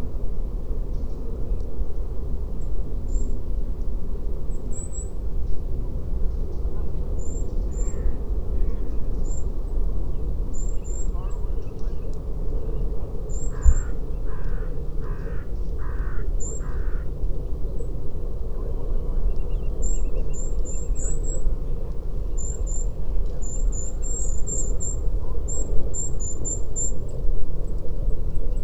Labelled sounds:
Goldcrest (Regulus regulus)
- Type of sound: call
- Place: Tacumshin Lake (East End), County Wexford, Ireland
- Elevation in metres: 0
- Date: 2023-02-05 17:00
- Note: Several calls dusk